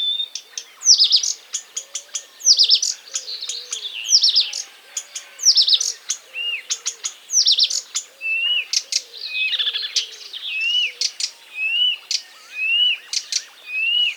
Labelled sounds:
Blyth's Reed Warbler (Acrocephalus dumetorum)
- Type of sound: song